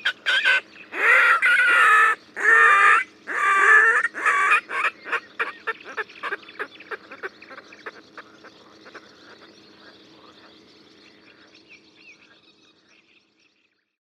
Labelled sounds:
Red-necked Grebe (Podiceps grisegena)
- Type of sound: song